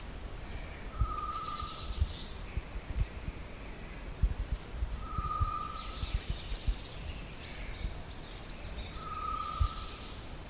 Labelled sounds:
Solitary Tinamou (Tinamus solitarius)
- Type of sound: song
- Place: Ilhabela, São Paulo, Brazil
- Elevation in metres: 190
- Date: 2012-09-06 07:30
- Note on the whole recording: It kept like that incessantly for many minutes. Dense primary forest